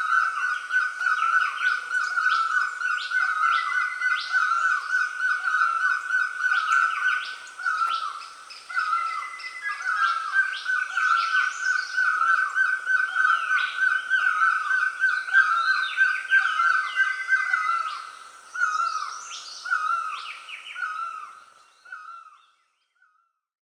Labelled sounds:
Great Barbet (Psilopogon virens)
- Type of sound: song